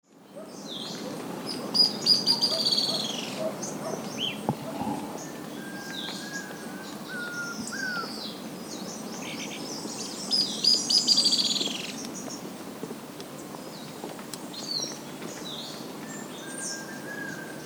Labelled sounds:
Line-cheeked Spinetail (Cranioleuca antisiensis)
- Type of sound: song
- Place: Parque Universitario (PUEAR), Universidad Nacional de Loja, Loja, Ecuador
- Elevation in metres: 2300
- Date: 2016-12-08 11:00